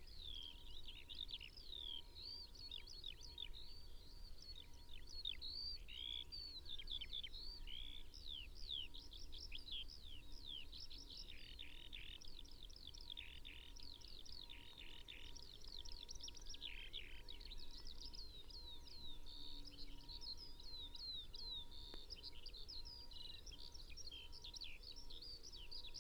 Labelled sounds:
Eurasian Skylark (Alauda arvensis)
- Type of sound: song